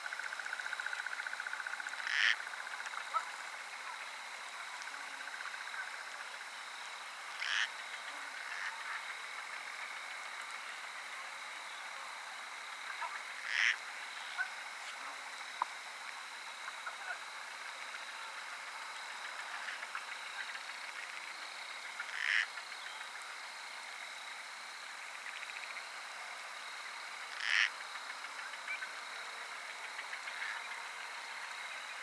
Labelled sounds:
Marsh Owl (Asio capensis)
- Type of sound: song